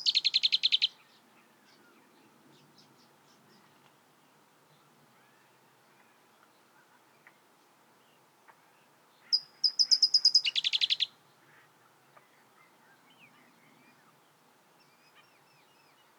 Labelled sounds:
California Towhee (Melozone crissalis)
- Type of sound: song